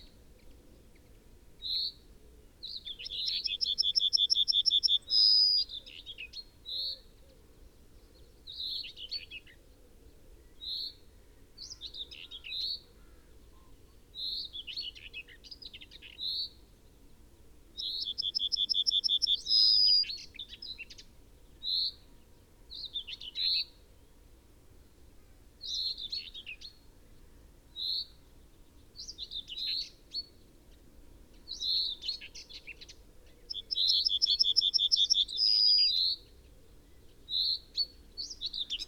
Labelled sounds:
Yellowhammer (Emberiza citrinella)
- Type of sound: song